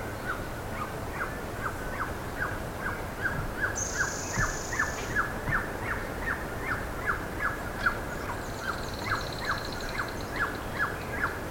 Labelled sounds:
Andean Guan (Penelope montagnii)
- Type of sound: call